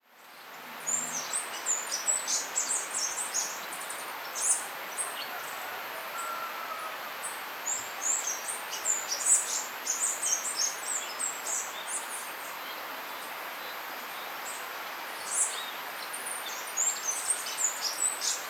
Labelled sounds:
Dusky-faced Tanager (Mitrospingus cassinii)
- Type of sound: song
- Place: Otongachi Reserve, Ecuador
- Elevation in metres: 850
- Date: 2023-07-12 17:00